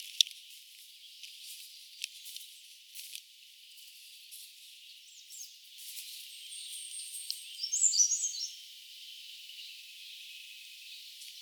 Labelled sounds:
American Redstart (Setophaga ruticilla)
- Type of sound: song
- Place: New Jersey (near Linden), Union County, New Jersey, United States
- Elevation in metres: 0
- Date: 2017-05-23 07:00